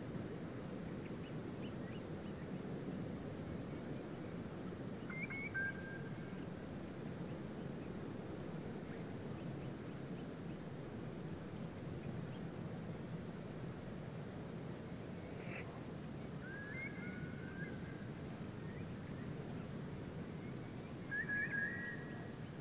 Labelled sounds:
Redwing (Turdus iliacus)
- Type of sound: nocturnal flight call